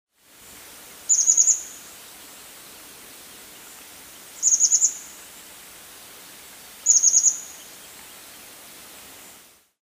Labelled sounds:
Chestnut-backed Chickadee (Poecile rufescens)
- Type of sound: call
- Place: Patrick Point State Park, Humboldt County, California, United States
- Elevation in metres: 100
- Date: 2017-01-28 08:06